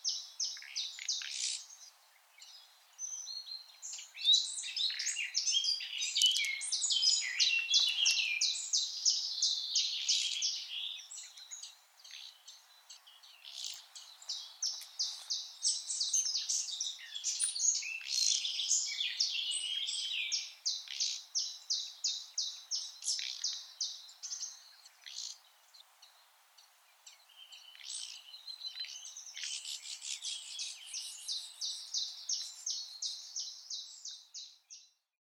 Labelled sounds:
Common Nightingale (Luscinia megarhynchos)